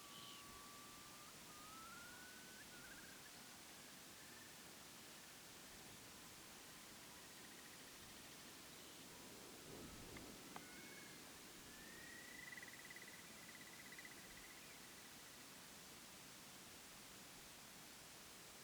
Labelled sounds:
Eurasian Whimbrel (Numenius phaeopus)